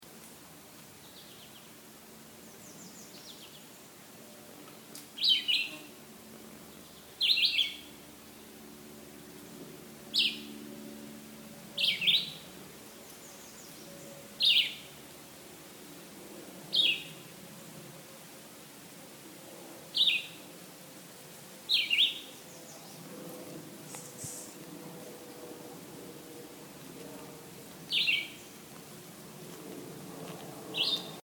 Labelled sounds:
Red-eyed Vireo (Vireo olivaceus)
- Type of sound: song
- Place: Murphy-Hanrehan Park Reserve, Dakota, Minnesota, United States
- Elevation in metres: 300
- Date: 2013-08-23 11:00